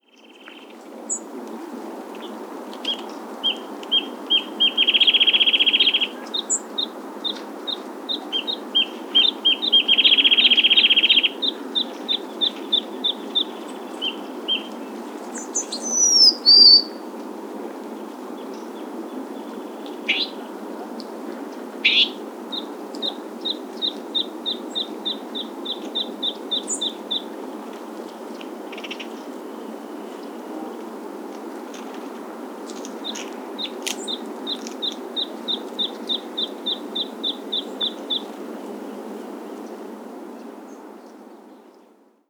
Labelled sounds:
Wrentit (Chamaea fasciata)
- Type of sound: song
- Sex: female, male
- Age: adult
- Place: Los Osos, Montana de Oro Campground, San Luis Obispo County, California, United States
- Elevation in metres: 20
- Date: 2020-11-11 8:22
- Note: A male sings twice overlapping with female at beginning. Solo female at 0:22.4 , and 0:32.8 . Streak-backed Oriole at 0:28.5 . Taken from XC629164 . (Sennheiser ME62 omni mic, 24 inch Roché parabola, Marantz PMD 661)